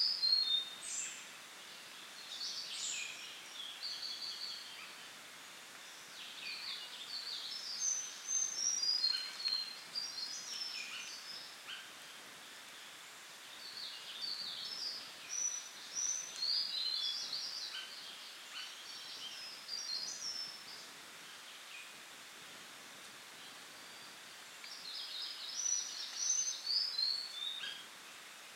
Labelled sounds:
Sulawesi Fantail (Rhipidura teysmanni)